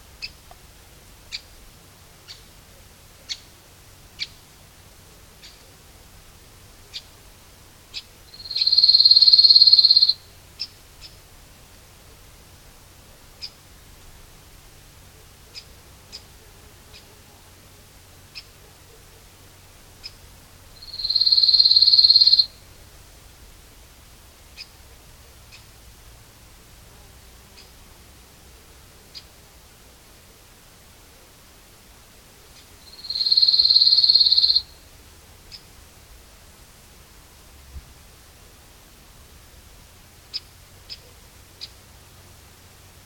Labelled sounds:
Cirl Bunting (Emberiza cirlus)
- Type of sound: song